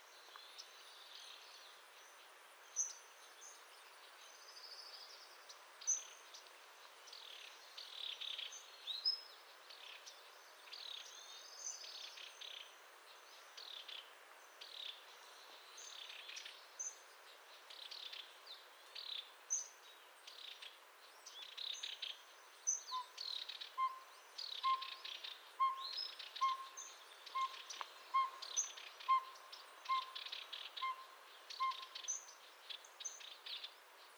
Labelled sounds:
Northern Pygmy Owl (Glaucidium californicum)
- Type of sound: song